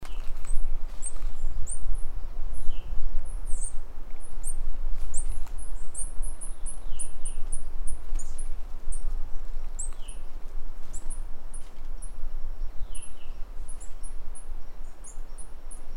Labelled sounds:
Common Bush Tanager (Chlorospingus flavopectus)
- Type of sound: call
- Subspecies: jacqueti
- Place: San Isidro quarry, Barinas, Venezuela
- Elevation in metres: 1500
- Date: 2008-01-21 14:45